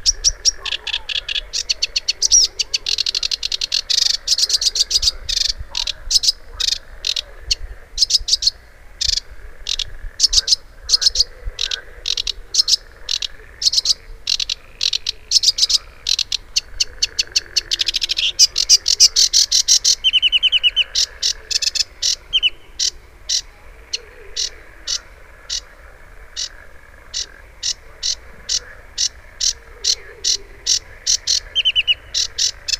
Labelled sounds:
Sedge Warbler (Acrocephalus schoenobaenus)
- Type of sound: song